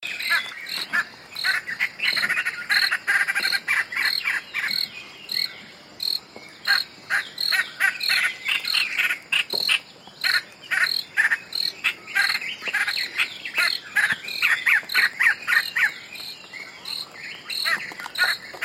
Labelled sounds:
Yellow-bellied Greenbul (Chlorocichla flaviventris)
- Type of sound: call
- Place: Kasane, Chobe, North-West District, Botswana
- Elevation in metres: 950
- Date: 2016-12-11 06:00
- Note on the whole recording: Bird singing in the dawn chorus in trees beside the Chobe River